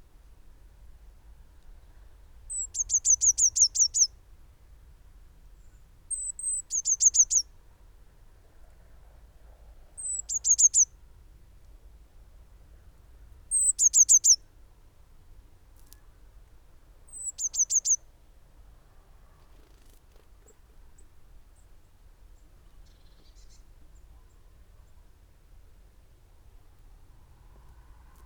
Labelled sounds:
Eurasian Blue Tit (Cyanistes caeruleus)
- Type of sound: call